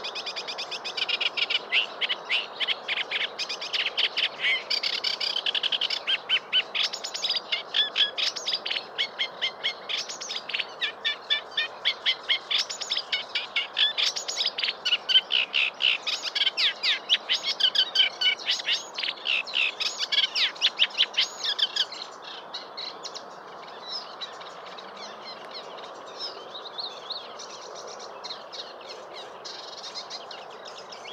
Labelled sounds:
Eurasian Reed Warbler (Acrocephalus scirpaceus)
- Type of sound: song